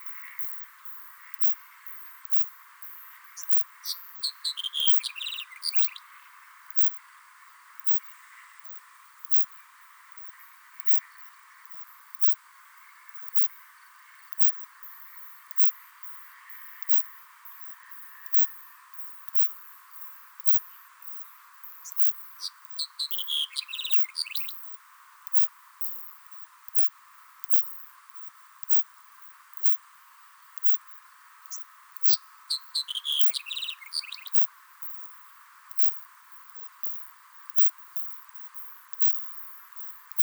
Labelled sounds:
Black-headed Bunting (Emberiza melanocephala)